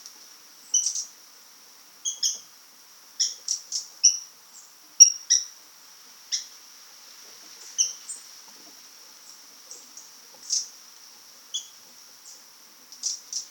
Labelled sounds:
Water Rail (Rallus aquaticus)